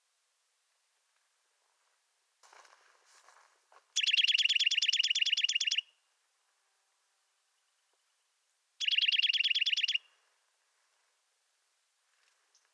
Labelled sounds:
Juniper Titmouse (Baeolophus ridgwayi)